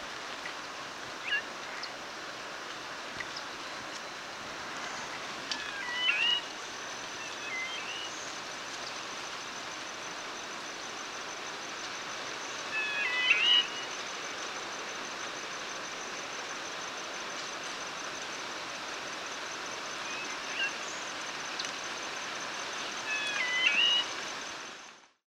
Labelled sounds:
Violet-backed Starling (Cinnyricinclus leucogaster)
- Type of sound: call
- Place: Kasanka National Park, Northern Province, Zambia
- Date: 2016-09-23 08:00